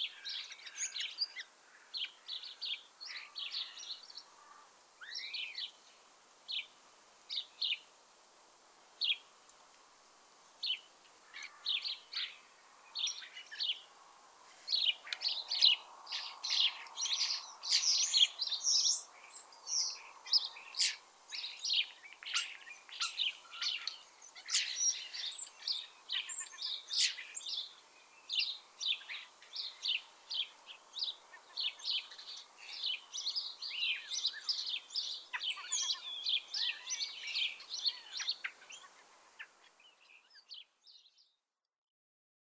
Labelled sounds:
Common Starling (Sturnus vulgaris)
- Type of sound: song